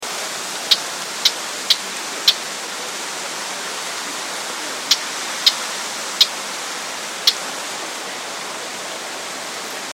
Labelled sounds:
Clamorous Reed Warbler (Acrocephalus stentoreus)
- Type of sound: call
- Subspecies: levantinus
- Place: HaGalil HaElyon, North District, Israel
- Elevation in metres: 60
- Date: 2013-11-11 15:00